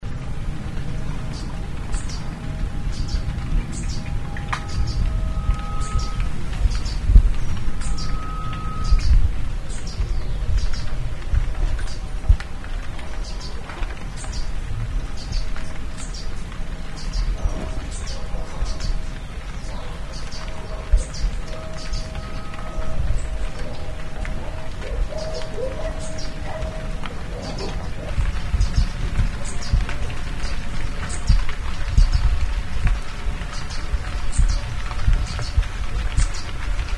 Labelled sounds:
Steely-vented Hummingbird (Saucerottia saucerottei)
- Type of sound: song
- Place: San Bernardo (Cundinamarca), Colombia
- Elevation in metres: 2500
- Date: 2008-08-03 10:36